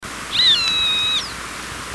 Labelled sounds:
Roadside Hawk (Rupornis magnirostris)
- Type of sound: call
- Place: São Roque, São Paulo, Brazil
- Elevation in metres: 900
- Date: 2007-08-25 16:00